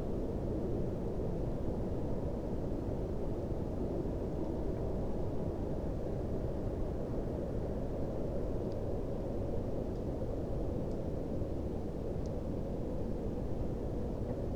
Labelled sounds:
Ural Owl (Strix uralensis)
- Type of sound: song